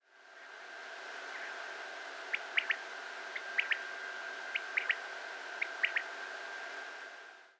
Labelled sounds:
Common Quail (Coturnix coturnix)
- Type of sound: flight call
- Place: Tychy Hetmańska (near Tychy), Tychy, śląskie, Poland
- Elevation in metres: 260
- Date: 2019-06-13 01:07